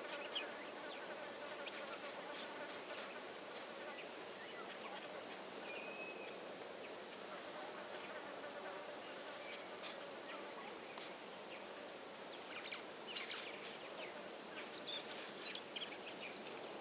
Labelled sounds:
Fire-fronted Bishop (Euplectes diadematus)
- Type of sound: song